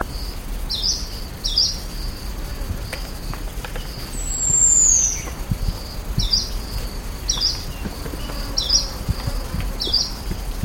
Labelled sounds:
Hume's Leaf Warbler (Phylloscopus humei)
- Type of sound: call, song
- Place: Hong Kong, China
- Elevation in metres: 200
- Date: 2020-11-08 13:00